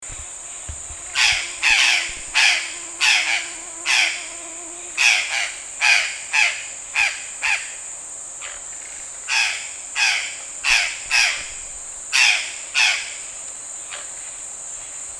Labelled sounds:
Purplish Jay (Cyanocorax cyanomelas)
- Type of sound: call
- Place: Los Amigos research station, Peru
- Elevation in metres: 260
- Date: 2015-04-27 10:00